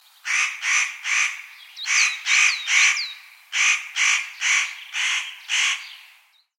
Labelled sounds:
Spotted Nutcracker (Nucifraga caryocatactes)
- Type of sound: call
- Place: Habkern, Interlaken District, Canton of Bern, Switzerland
- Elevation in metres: 1300
- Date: 2015-05-18 10:00